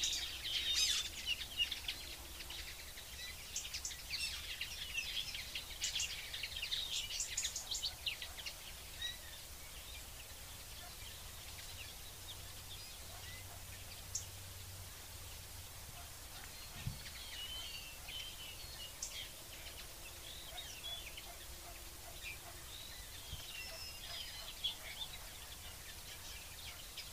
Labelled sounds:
Common Linnet (Linaria cannabina)